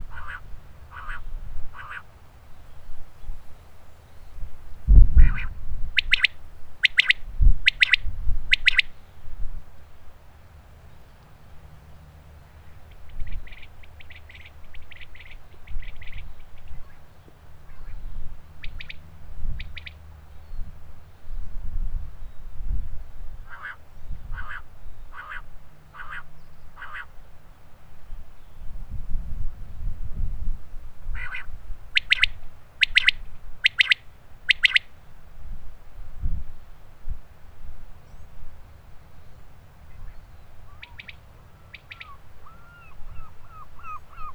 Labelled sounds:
Common Quail (Coturnix coturnix)
- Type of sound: song
- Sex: male
- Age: adult
- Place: Serra de Santiago, Praia da Vitória, Azores, Portugal
- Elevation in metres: 60
- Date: 2023-07-16 18:34